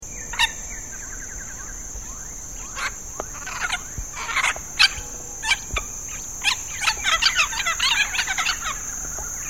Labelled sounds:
Chestnut-fronted Macaw (Ara severus)
- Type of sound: flight call
- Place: Florida, Noel Kempff Mercado NP, Santa Cruz, Bolivia
- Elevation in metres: 200
- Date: 1993-04-21 8:30